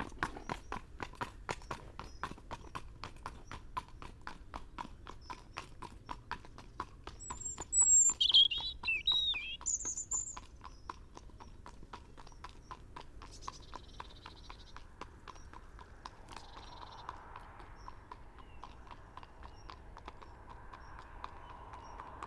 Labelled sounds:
European Robin (Erithacus rubecula)
- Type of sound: song